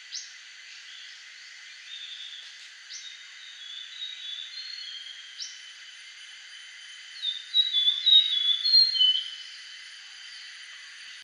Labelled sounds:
Brown Fulvetta (Alcippe brunneicauda)
- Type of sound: song